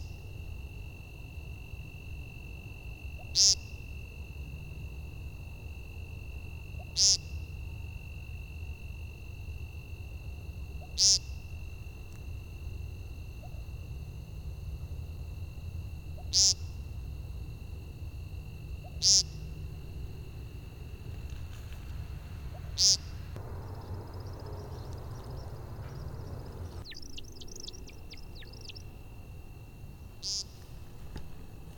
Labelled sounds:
American Woodcock (Scolopax minor)
- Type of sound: call